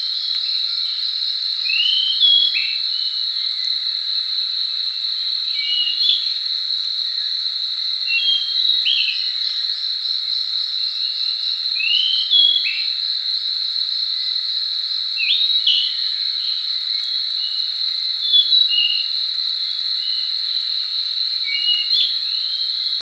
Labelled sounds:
Ryukyu Flycatcher (Ficedula owstoni)
- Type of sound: song